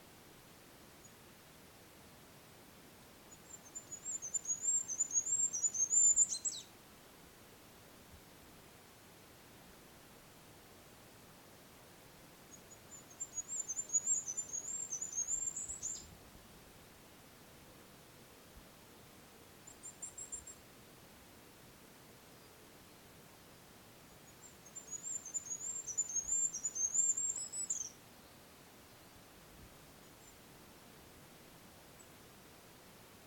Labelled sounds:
Goldcrest (Regulus regulus)
- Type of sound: song